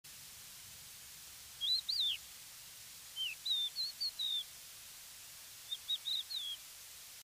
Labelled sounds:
Crested Lark (Galerida cristata)
- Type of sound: flight call
- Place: corredor verde del guadiamar, sevilla, andalucía, Spain
- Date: 2016-01-27